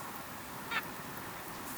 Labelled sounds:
Jack Snipe (Lymnocryptes minimus)
- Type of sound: flight call, nocturnal flight call
- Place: Gif-sur-Yvette, Essonne, Île-de-France, France
- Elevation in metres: 70
- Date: 2020-12-15 18:00